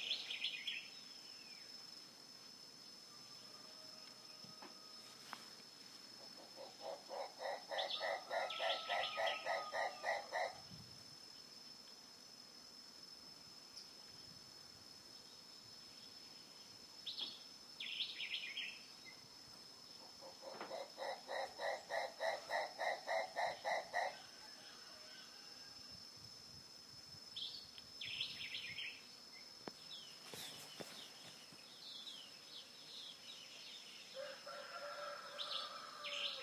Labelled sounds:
Knysna Turaco (Tauraco corythaix)
- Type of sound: call